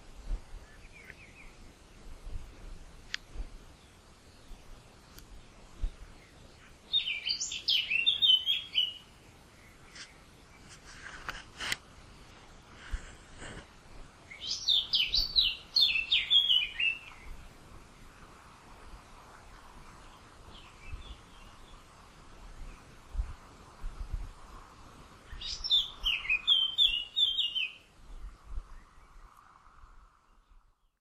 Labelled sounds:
Eurasian Blackcap (Sylvia atricapilla)
- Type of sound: song